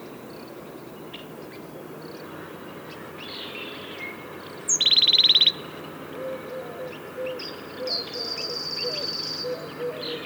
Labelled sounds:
Oak Titmouse (Baeolophus inornatus)
- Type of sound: song